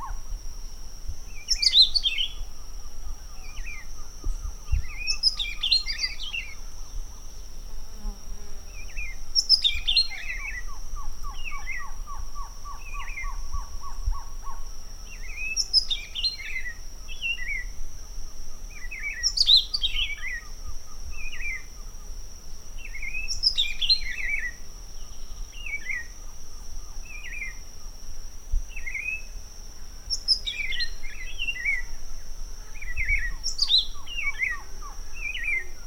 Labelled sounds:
Buff-throated Saltator (Saltator maximus)
- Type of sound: song